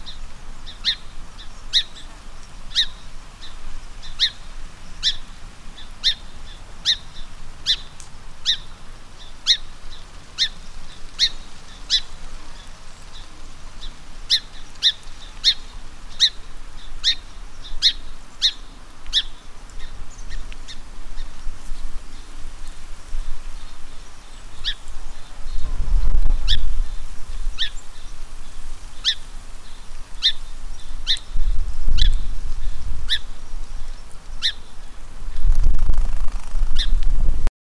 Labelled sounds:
Song Sparrow (Melospiza melodia)
- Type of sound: call